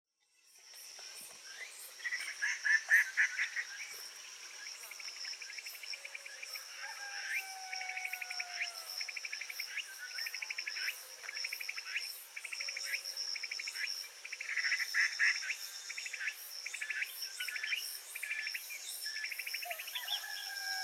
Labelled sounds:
Grey Treepie (Dendrocitta formosae)
- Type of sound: song
- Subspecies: sinica
- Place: Tianzhu Mountain Forest Park, Xiamen, Fujian, China
- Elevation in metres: 60
- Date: 2020-07-31 13:30